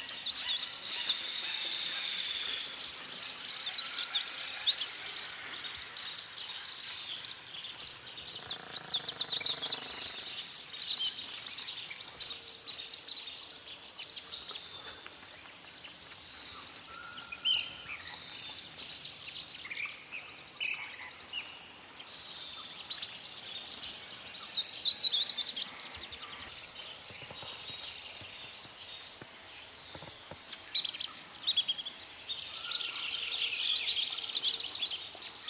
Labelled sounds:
American Yellow Warbler (Setophaga aestiva)
- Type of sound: song